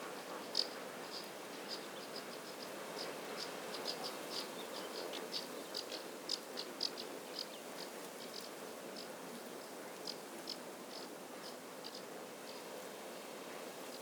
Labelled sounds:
Rock Martin (Ptyonoprogne fuligula)
- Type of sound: flight call